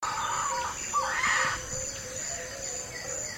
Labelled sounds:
Black Dwarf Hornbill (Horizocerus hartlaubi)
- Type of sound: call
- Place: Odumase Abrafo, Twifo, Central, Ghana
- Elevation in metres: 180
- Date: 2015-12-02 09:00